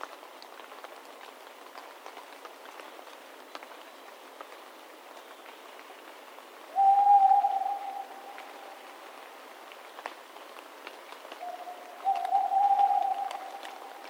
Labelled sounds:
Tawny Owl (Strix aluco)
- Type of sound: song